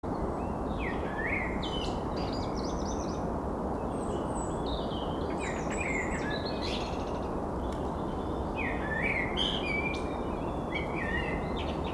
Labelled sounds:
Common Blackbird (Turdus merula)
- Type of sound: song
- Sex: male
- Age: adult
- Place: Cheboksary, Gorod Cheboksary, Chuvashia Republic, Russian Federation
- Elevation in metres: 190
- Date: 2023-04-06 17:30